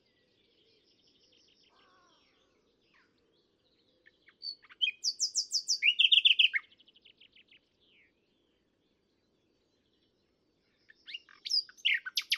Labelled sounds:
Common Nightingale (Luscinia megarhynchos)
- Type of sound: song